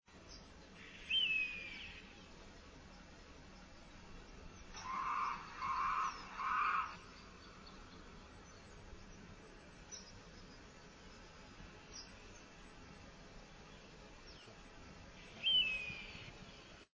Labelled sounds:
Grey-lined Hawk (Buteo nitidus)
- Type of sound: call
- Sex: female, male
- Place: Hato La Hidra, Las Vegas, Cojedes 9.21, -68.32, Venezuela
- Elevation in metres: 110
- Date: 2004-02-14 08:30
- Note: Calls of a perched hawk of unknown sex. Open woodland. The different second call may or not belong to the species. Hato La Hidra belonged to a conservation group. I went there with Carlos Bosque and students, from Universidad Simón Bolívar